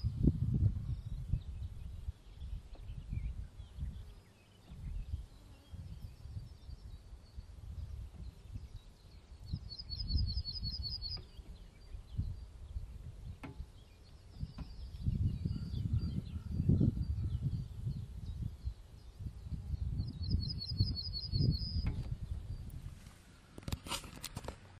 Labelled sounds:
Ortolan Bunting (Emberiza hortulana)
- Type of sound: song